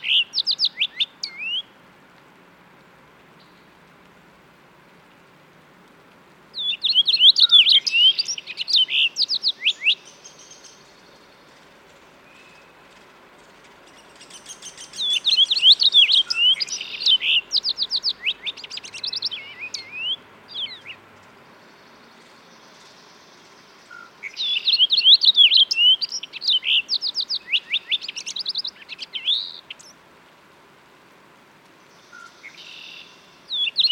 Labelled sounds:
Purple Finch (Haemorhous purpureus)
- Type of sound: song